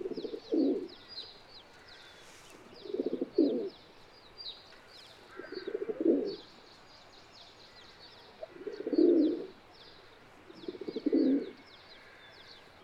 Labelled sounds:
Rock Dove (Columba livia)
- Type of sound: song